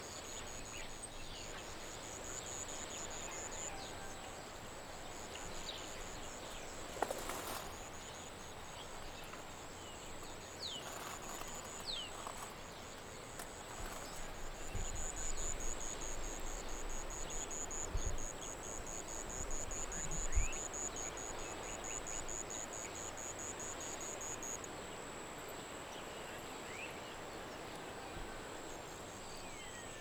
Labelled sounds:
Reed Cricket (Natula averni)
- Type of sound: calling song
- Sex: male
- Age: adult
- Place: (Andalucia), Doñana National park, surroundings Palacio de Doñana, 2014-05-12 loc.2, Spain
- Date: 2014-05-12 15:13
- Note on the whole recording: Windy, with Gryllotalpa africana, Preronemobius heydeni and Melanogryllus desertus, , 35°C